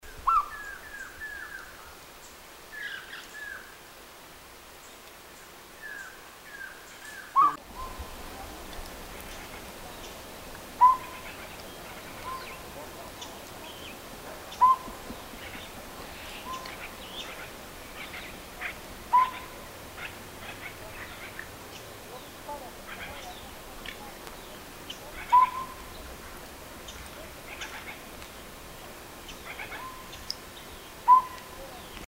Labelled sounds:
Blue-throated Motmot (Aspatha gularis)
- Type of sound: song
- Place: Finca El Pilar, San Cristobal El Bajo, Sacatepequez, Guatemala
- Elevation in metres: 1700
- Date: 2013-03-04 08:30